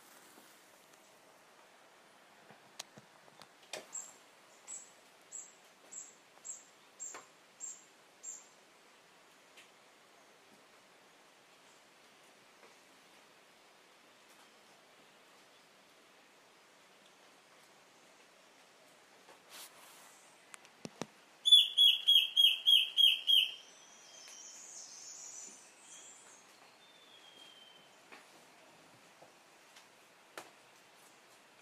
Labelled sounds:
Zeledon's Antbird (Percnostola zeledoni)
- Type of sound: song